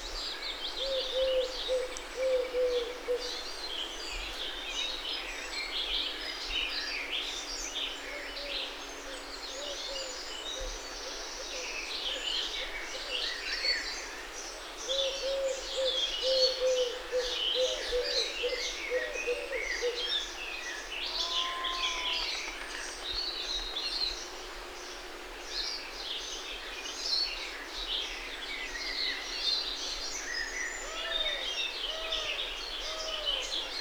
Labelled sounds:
Eurasian Collared Dove (Streptopelia decaocto)
- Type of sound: song